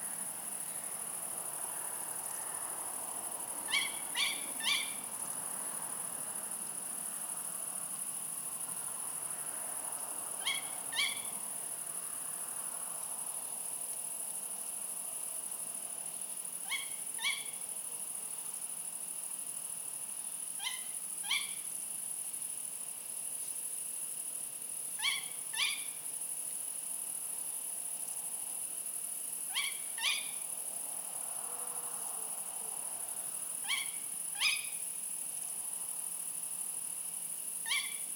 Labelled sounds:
Tawny Owl (Strix aluco)
- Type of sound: call